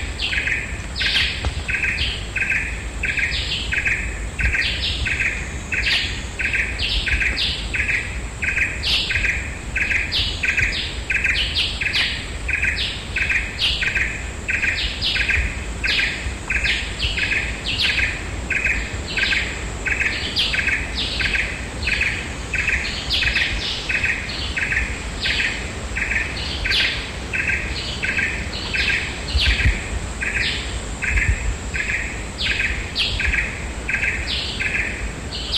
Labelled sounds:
Blue-eared Barbet (Psilopogon duvaucelii)